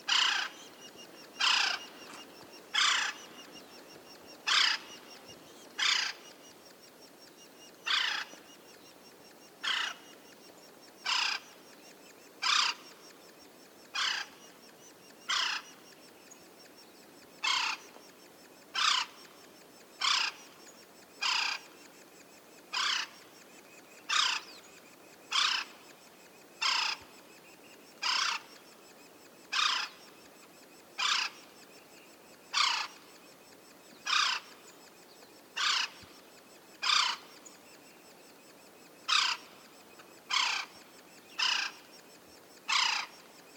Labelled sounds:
Williamson's Sapsucker (Sphyrapicus thyroideus)
- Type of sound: alarm call